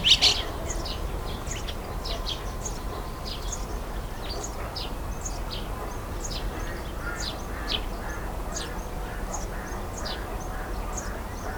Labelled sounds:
Daurian Starling (Agropsar sturninus)